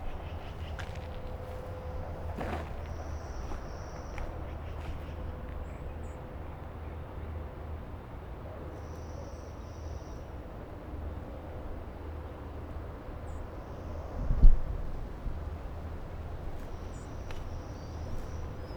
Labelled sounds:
White-throated Sparrow (Zonotrichia albicollis)
- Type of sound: song